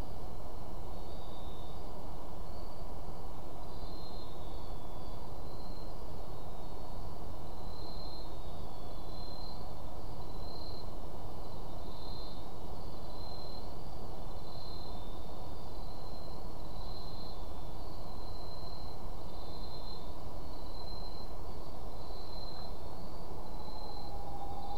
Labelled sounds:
Foothill Screech Owl (Megascops roraimae)